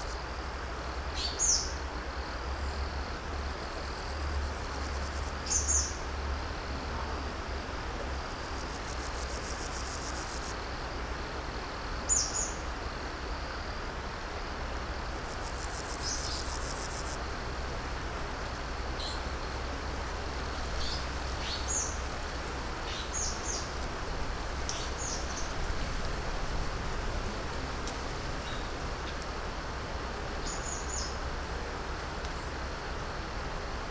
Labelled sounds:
Common Blackbird (Turdus merula)